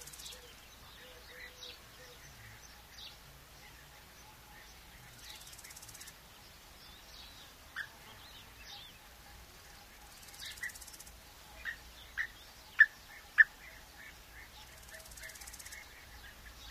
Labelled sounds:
European Bee-eater (Merops apiaster)